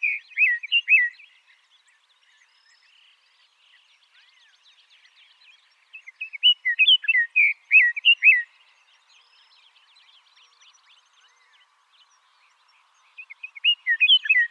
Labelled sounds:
Scott's Oriole (Icterus parisorum)
- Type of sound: dawn song